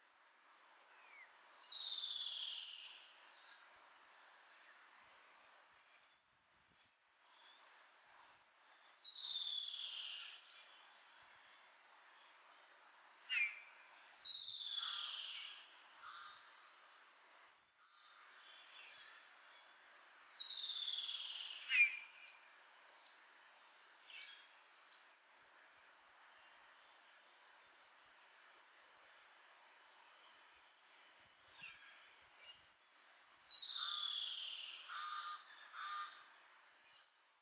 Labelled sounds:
Woodland Kingfisher (Halcyon senegalensis)
- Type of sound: song
- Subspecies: fuscopileus
- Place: Cocody, Abidjan, Ivory Coast
- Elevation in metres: 30
- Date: 2015-08-03 07:30